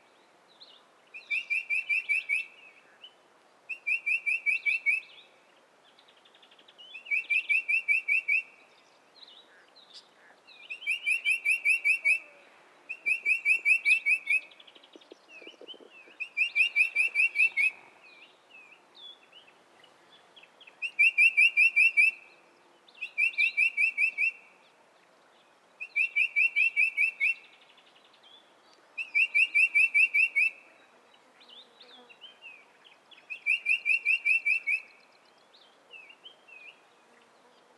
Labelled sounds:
Olive Bushshrike (Chlorophoneus olivaceus)
- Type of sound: call